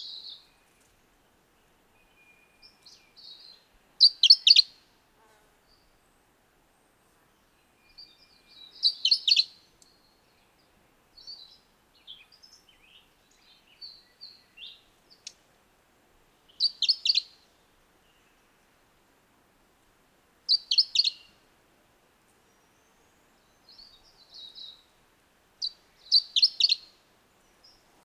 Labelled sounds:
Pink Robin (Petroica rodinogaster)
- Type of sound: song